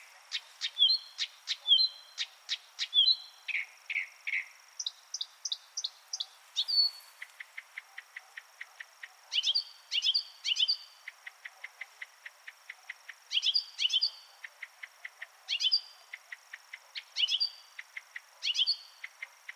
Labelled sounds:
Blyth's Reed Warbler (Acrocephalus dumetorum)
- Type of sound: song
- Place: Dzierzgowo (near Brzozowo Nowe), Mława County, Masovian Voivodeship, Poland
- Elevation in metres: 140
- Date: 2013-07-01 00:30